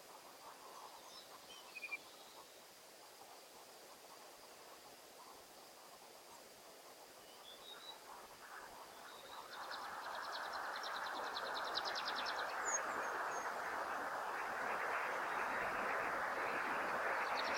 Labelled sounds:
Semicollared Flycatcher (Ficedula semitorquata)
- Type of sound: song